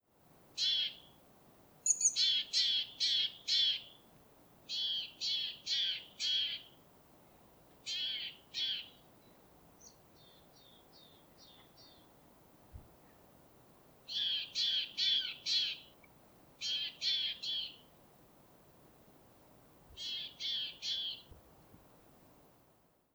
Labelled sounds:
Grey-headed Chickadee (Poecile cinctus)
- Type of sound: call
- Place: Krokträsket, Juktådalen, Sorsele, Sweden
- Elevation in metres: 500
- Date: 2019-04-11 06:00